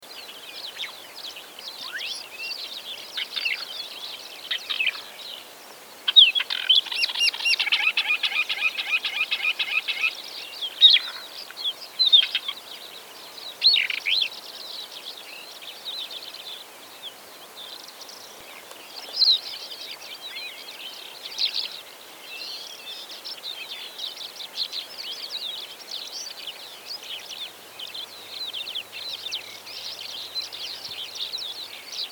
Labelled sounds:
Capped Wheatear (Oenanthe pileata)
- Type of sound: call
- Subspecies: livingstonii
- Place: Lark Plains, nr Engikiret, Monduli, Arusha Region, Tanzania
- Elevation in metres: 1400
- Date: 2017-11-06 07:03